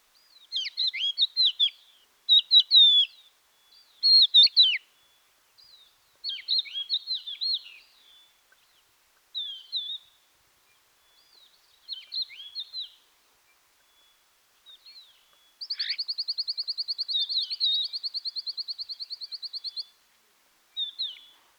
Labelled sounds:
Crested Lark (Galerida cristata)
- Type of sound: song